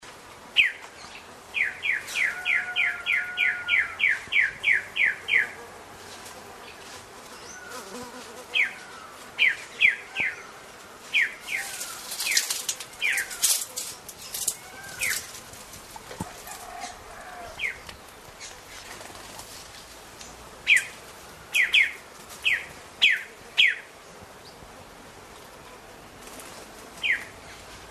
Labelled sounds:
Yellow-tailed Oriole (Icterus mesomelas)
- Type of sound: call
- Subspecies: taczanowskii
- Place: Malacatos, Loja, Ecuador
- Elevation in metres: 1500
- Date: 2013-07-11 11:00
- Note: Un par de aves vocalizando al borde de una zona de cultivo, esta ave es algo común en este valle interandino